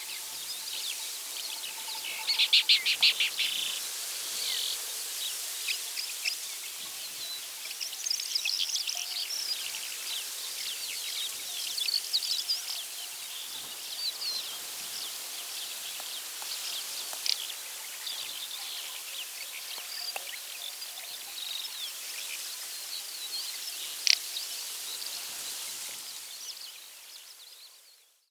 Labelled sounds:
Little Bustard (Tetrax tetrax)
- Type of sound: song